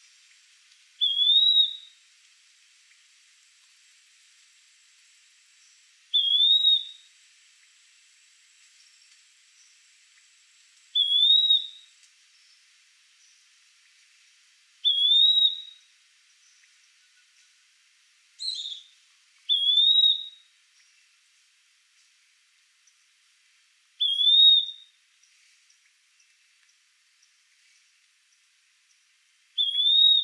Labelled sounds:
Eastern Wood Pewee (Contopus virens)
- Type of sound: call